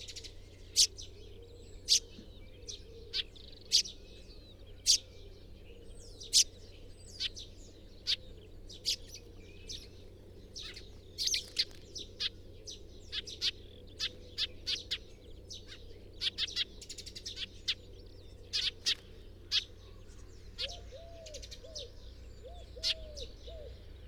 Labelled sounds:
Eurasian Tree Sparrow (Passer montanus)
- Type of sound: call